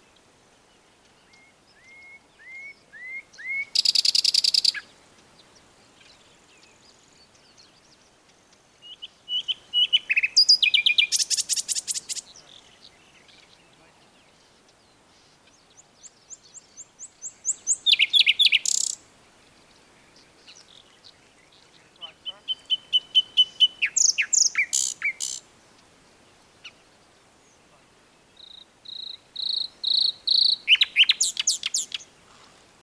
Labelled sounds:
Common Nightingale (Luscinia megarhynchos)
- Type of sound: song